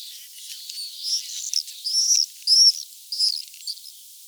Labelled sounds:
Common Swift (Apus apus)
- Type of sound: flight call
- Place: Poussan, Hérault, Occitanie, France
- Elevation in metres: 50
- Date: 2017-05-25 17:00